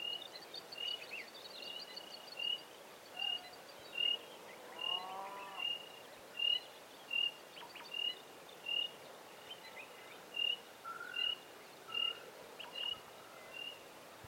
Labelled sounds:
Barred Wren-Warbler (Calamonastes fasciolatus)
- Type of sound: call